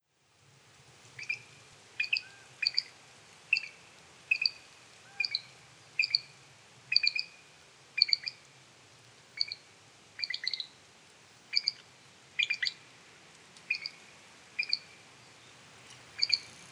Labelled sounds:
Great Grey Shrike (Lanius excubitor)
- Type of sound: song
- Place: Degersjön, Umeå Municipality, Västerbottens län, Sweden
- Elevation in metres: 50
- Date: 2020-04-01 07:00